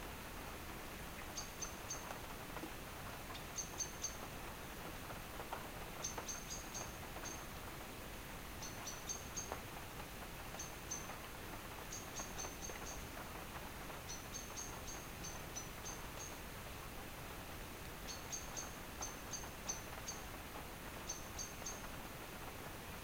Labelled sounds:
Common Blackbird (Turdus merula)
- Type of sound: call
- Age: adult
- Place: Dubrava, Brescki rajon, Brest Region, Belarus
- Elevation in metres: 160
- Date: 2021-08-27 06:10
- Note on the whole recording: Hi. Looks like Common Blackbird for me